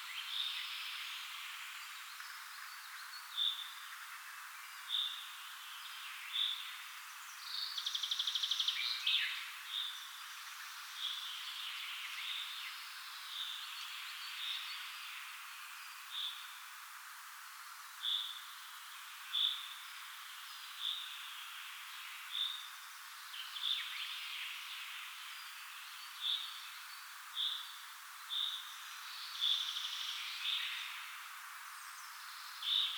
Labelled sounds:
Common Chaffinch (Fringilla coelebs)